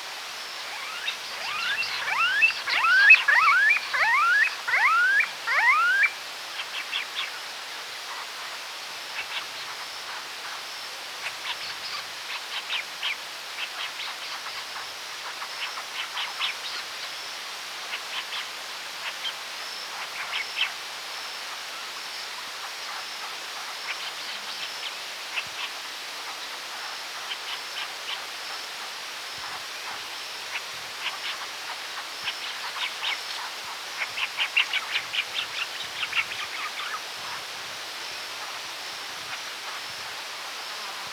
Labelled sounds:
Smooth-billed Ani (Crotophaga ani)